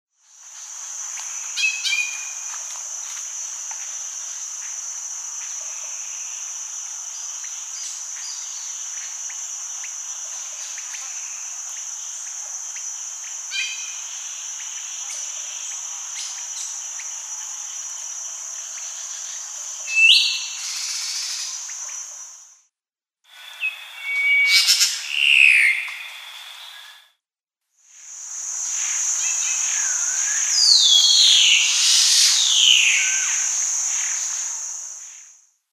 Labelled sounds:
Sharpe's Drongo (Dicrurus sharpei)
- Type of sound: song
- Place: Zimmerman Plot, Kakamega Forest, Kenya
- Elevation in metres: 1625
- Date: 2012-02-29 11:30